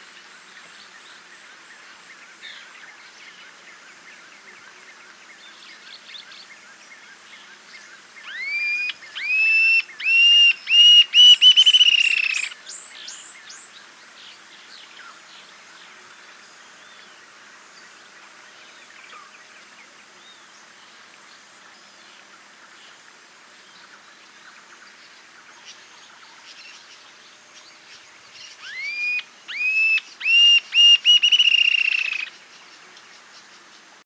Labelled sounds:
Bluish-fronted Jacamar (Galbula cyanescens)
- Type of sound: song